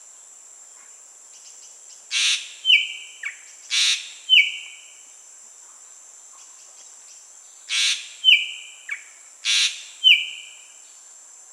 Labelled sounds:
Hair-crested Drongo (Dicrurus hottentottus)
- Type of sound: song